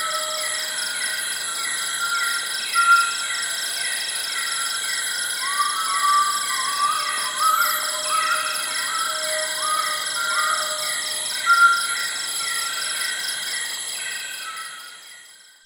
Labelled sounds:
Oriental Bay Owl (Phodilus badius)
- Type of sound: song